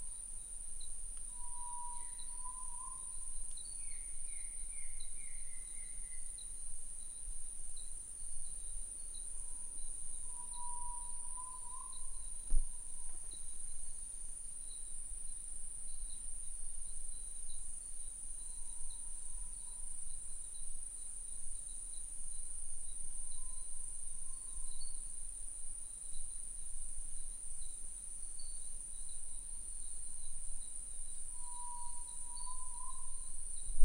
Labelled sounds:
Red-legged Tinamou (Crypturellus erythropus)
- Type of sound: song